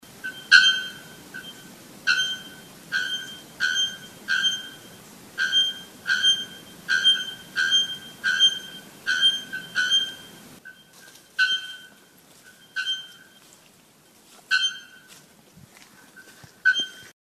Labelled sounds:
Bare-throated Bellbird (Procnias nudicollis)
- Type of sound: call
- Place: Brazil Estrada da Graciosa, near Curitiba, Paraná, Brazil
- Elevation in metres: 1100
- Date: 2012-09-30 16:00